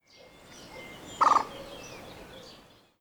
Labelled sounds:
Common Moorhen (Gallinula chloropus)
- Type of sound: call
- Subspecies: chloropus
- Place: Azores, Portugal
- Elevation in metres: 260
- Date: 2015-07-06 17:00